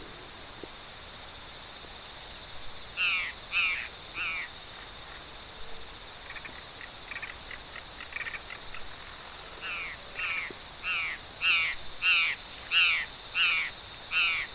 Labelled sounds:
Curl-crested Jay (Cyanocorax cristatellus)
- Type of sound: call